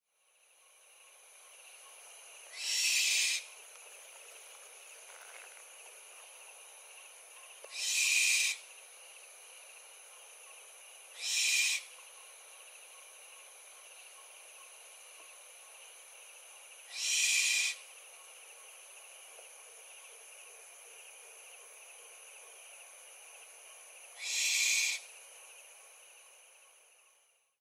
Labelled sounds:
Eastern Barn Owl (Tyto javanica)
- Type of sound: call
- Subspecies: javanica
- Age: adult
- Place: Sekinchan, Selangor, Malaysia
- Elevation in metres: 10
- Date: 2020-11-20 05:30
- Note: seen bird roost on top of the bird nest building